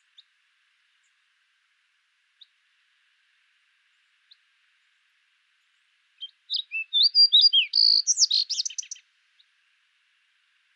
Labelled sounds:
Slate-colored Fox Sparrow (Passerella schistacea)